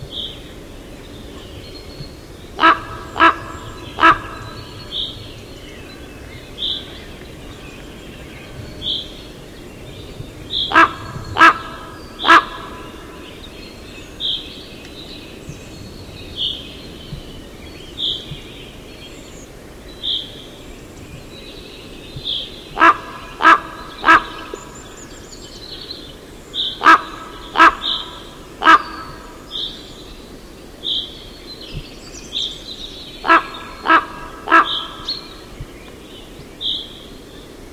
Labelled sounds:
Northern Raven (Corvus corax)
- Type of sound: call